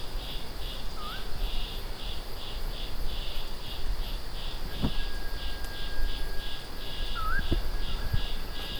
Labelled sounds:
Short-tailed Nighthawk (Lurocalis semitorquatus)
- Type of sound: flight call
- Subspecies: nattererii
- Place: Itamonte, Itamonte, Minas Gerais, Brazil
- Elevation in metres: 1500
- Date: 2019-10-19 18:25